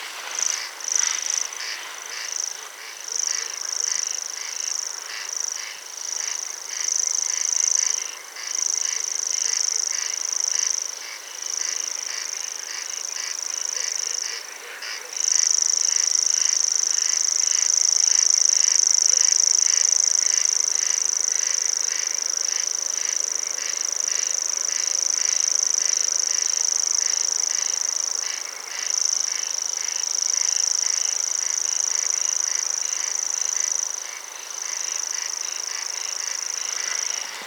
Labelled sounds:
Common Grasshopper Warbler (Locustella naevia)
- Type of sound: song
- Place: Tiercé, Maine-et-Loire, Pays de la Loire, France
- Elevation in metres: 20
- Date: 2019-05-25 02:00